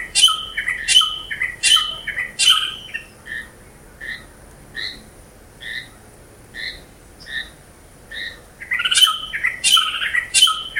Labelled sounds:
Greater Racket-tailed Drongo (Dicrurus paradiseus)